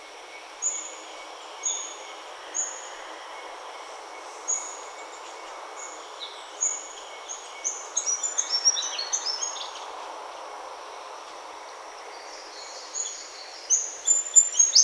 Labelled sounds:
Rufous Fantail (Rhipidura rufifrons)
- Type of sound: call, song
- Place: Mary Cairncross Scenic Reserve, Maleny, Queensland, Australia
- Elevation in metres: 460
- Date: 2016-12-31 08:30